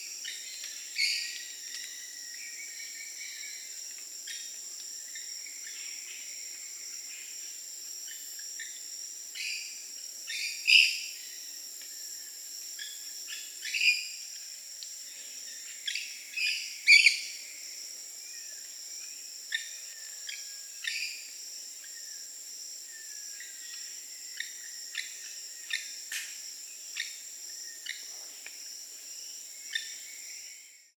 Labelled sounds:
Black-capped Parakeet (Pyrrhura rupicola)
- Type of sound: flight call